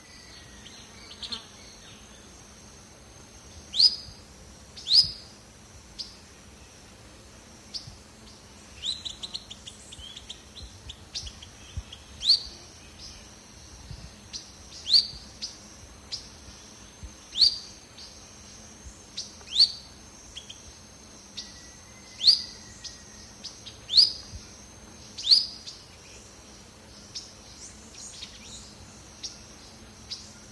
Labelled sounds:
Yellow-olive Flatbill (Tolmomyias sulphurescens)
- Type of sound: song